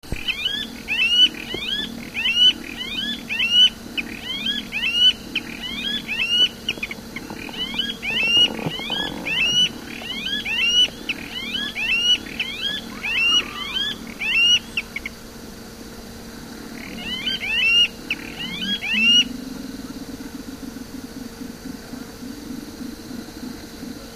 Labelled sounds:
Blackish Rail (Pardirallus nigricans)
- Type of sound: song
- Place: Serra do Ouricana, Bahia, Brazil
- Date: 1998-07-19